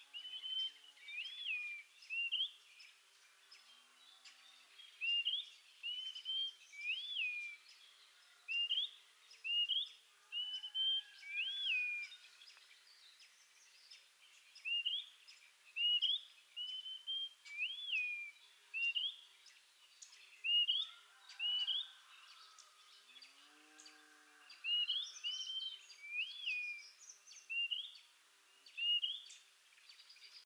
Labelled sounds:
Greater Pewee (Contopus pertinax)
- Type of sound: dawn song